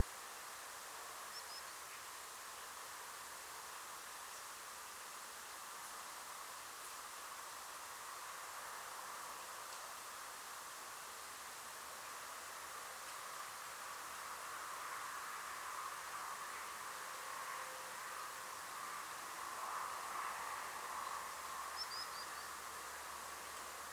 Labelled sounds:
Common Sandpiper (Actitis hypoleucos)
- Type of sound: flight call
- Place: Maarn, Utrechtse Heuvelrug, Utrecht, Netherlands
- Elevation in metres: 10
- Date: 2018-08-02 01:00